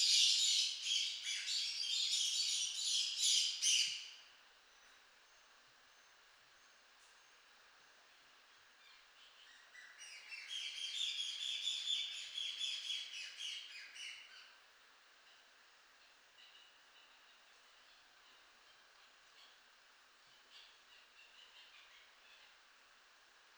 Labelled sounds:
White-collared Swift (Streptoprocne zonaris)
- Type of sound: song